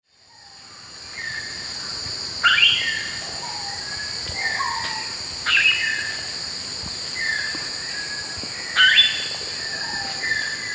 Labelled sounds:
Orange-cheeked Parrot (Pyrilia barrabandi)
- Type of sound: call
- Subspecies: barrabandi
- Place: Orellana: Laguna Añangu ('Napo Wildlife Center'), s-bank Río Napo, Ecuador
- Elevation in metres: 230
- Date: 1996-01-28 8:40